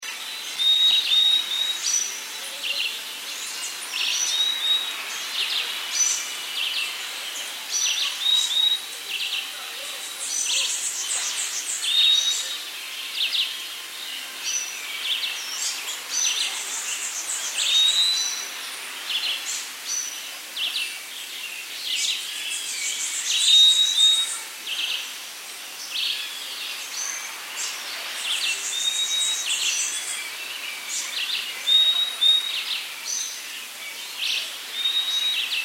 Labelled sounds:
Purple-throated Euphonia (Euphonia chlorotica)
- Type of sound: song
- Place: Ubatuba, SP. Praia Vermelha do Sul, Brazil
- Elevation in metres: 10
- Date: 1996-10-19 11:00
- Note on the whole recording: in well wooded condominium beside the sea